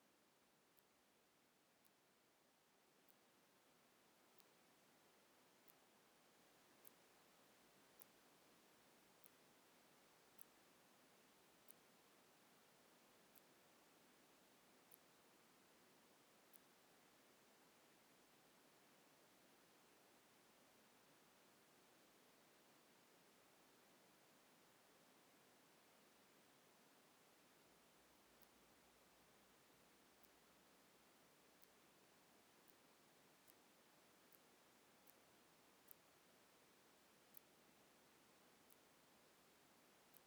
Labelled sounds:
Sierra Nevadan Pygmy Wart-biter (Ctenodecticus major)
- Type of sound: calling song
- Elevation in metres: 2230
- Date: 2022-07-18 19:12